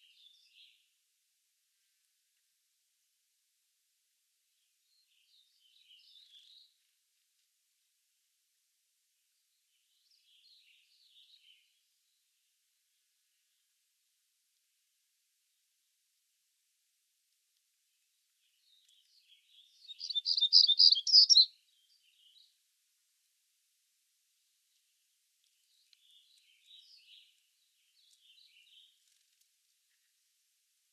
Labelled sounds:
Black-throated Grey Warbler (Setophaga nigrescens)
- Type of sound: song